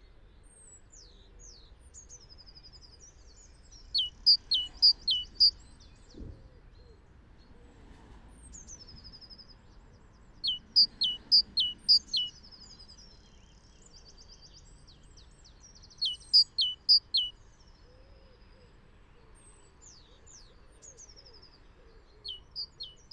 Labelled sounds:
Great Tit (Parus major)
- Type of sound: song